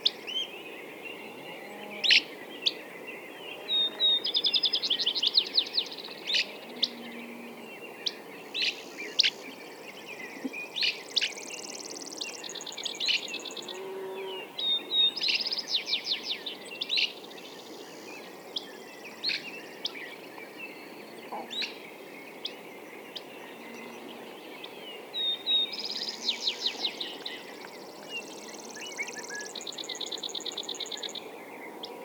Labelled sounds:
Vesper Sparrow (Pooecetes gramineus)
- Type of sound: song